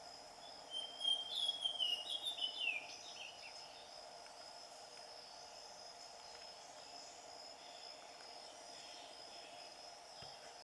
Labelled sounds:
Blue-black Grosbeak (Cyanoloxia cyanoides)
- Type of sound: song